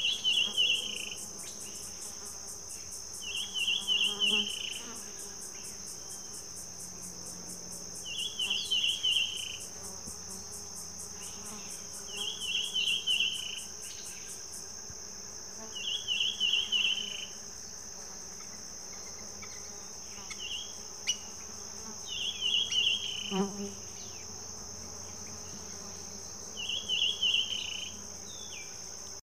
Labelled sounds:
Ashy-headed Greenlet (Hylophilus pectoralis)
- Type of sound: song